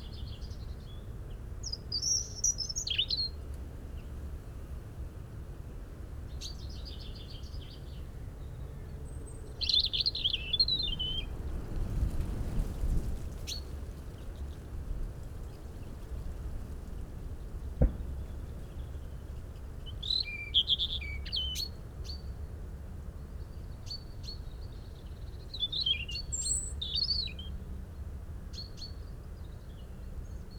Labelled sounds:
European Robin (Erithacus rubecula)